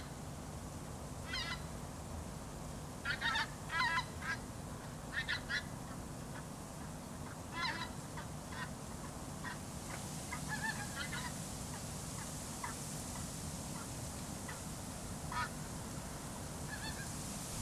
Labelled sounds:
Pink-footed Goose (Anser brachyrhynchus)
- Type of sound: nocturnal flight call